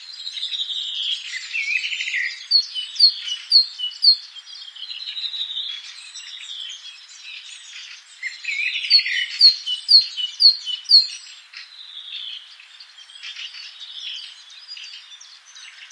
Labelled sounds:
Song Thrush (Turdus philomelos)
- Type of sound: song